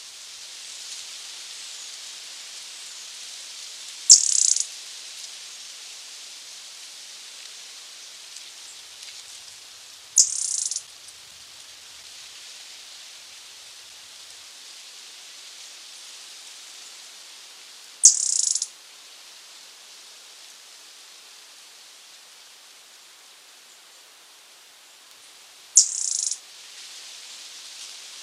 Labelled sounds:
Cinnamon Flycatcher (Pyrrhomyias cinnamomeus)
- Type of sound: song